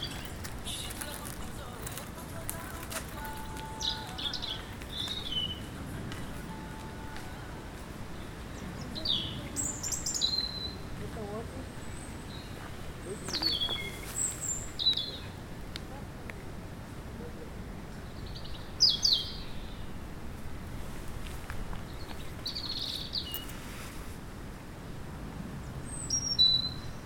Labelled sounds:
European Robin (Erithacus rubecula)
- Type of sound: song